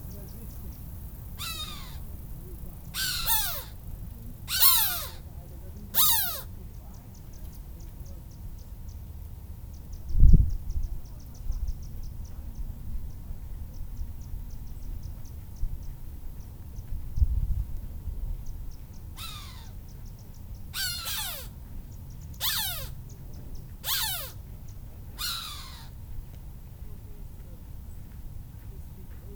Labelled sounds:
Cooper's Hawk (Accipiter cooperii)
- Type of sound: call, duet
- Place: Rock garden (near Tucson), Pima County, Arizona, United States
- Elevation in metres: 750
- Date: 2022-02-05 09:30